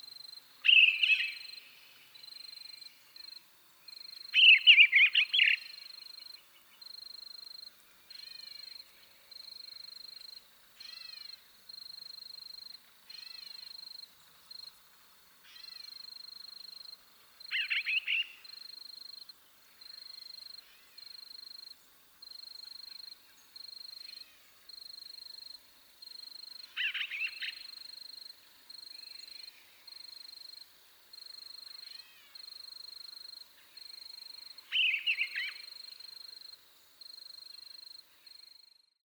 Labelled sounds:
Eastern Bluebird (Sialia sialis)